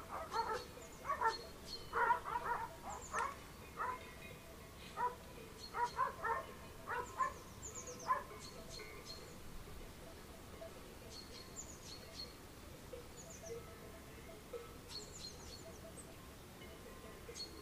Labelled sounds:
Eurasian Blue Tit (Cyanistes caeruleus)